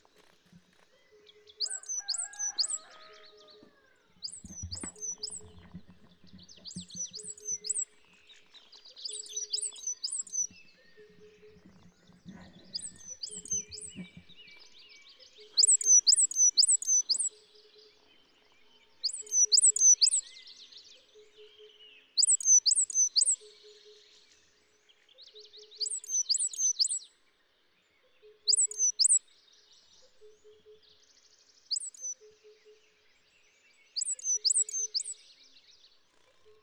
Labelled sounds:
Yellow-bellied Tit (Pardaliparus venustulus)
- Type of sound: song
- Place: Zhangjiajie, Hunan, China
- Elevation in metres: 1600
- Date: 2010-06-05 07:30